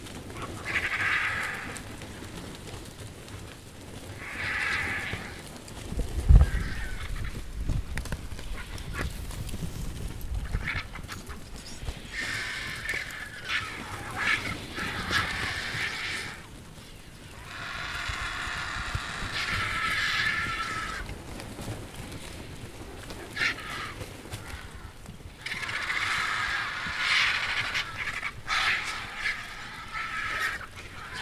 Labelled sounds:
Griffon Vulture (Gyps fulvus)
- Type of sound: call
- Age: adult
- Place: Arrondissement de Florac (near Saint-Pierre-des-Tripiers), Lozère, Occitanie, France
- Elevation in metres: 850
- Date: 2021-09-06 15:35
- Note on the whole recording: First minutes of a group eating